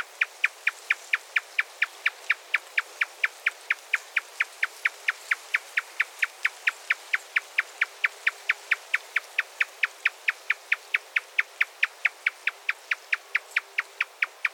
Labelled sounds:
Marsh Tapaculo (Scytalopus iraiensis)
- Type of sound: song